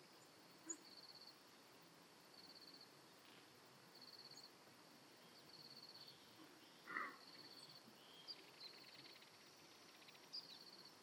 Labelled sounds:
Greater Roadrunner (Geococcyx californianus)
- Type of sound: call, song, short song-call
- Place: San Simon Cienega, Cochise County, Arizona, United States
- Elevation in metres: 1100
- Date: 2014-09-24 06:55